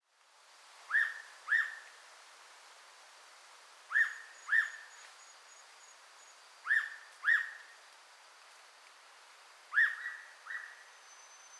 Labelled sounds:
Hooded Pitta (Pitta sordida)
- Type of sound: song
- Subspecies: cucullata
- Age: adult
- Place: San Khala Kiri national park, Thailand
- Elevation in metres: 100
- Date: 2023-05-21 12:00